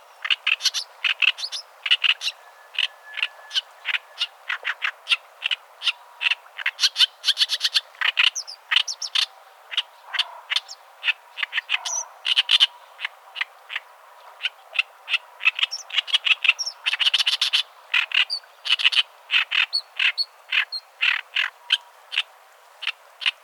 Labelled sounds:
Oriental Reed Warbler (Acrocephalus orientalis)
- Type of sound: song